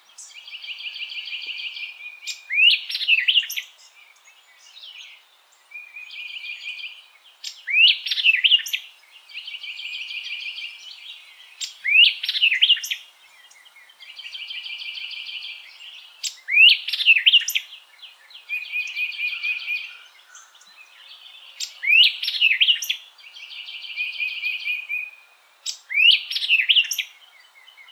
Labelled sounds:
White-eyed Vireo (Vireo griseus)
- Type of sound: song
- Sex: male
- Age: adult
- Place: Durham, Orange County, North Carolina, United States
- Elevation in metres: 150
- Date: 2023-05-10 09:00